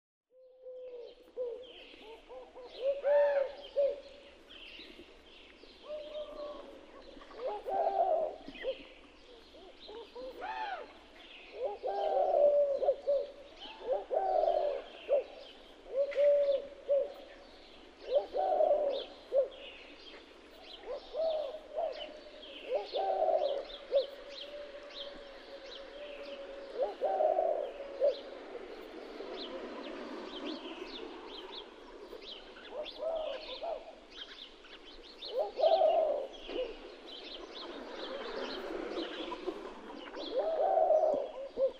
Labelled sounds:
Eurasian Collared Dove (Streptopelia decaocto)
- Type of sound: song
- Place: Oman, Mudayy
- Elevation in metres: 550
- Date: 2023-01-24 07:30